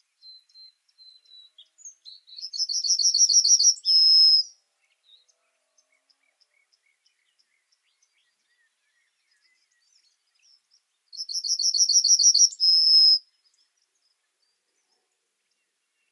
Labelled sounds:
Yellowhammer (Emberiza citrinella)
- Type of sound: song